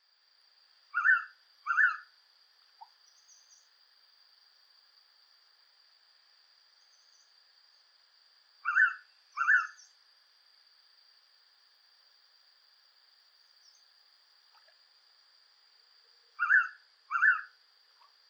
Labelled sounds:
Blue-winged Pitta (Pitta moluccensis)
- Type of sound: song
- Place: Phou Phanang (Tun Wealth), Vientiane Prefecture, Laos
- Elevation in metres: 180
- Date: 2020-05-08 08:00